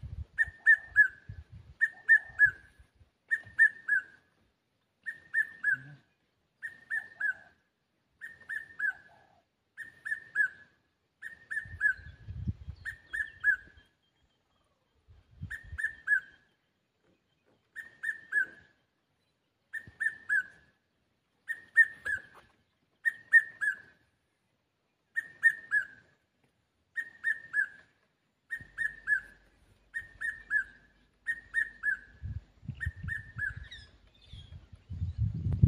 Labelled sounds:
Red-chested Cuckoo (Cuculus solitarius)
- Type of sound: song